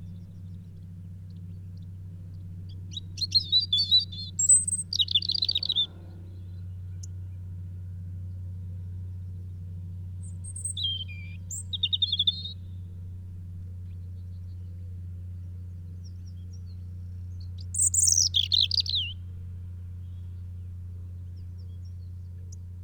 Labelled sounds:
European Robin (Erithacus rubecula)
- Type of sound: song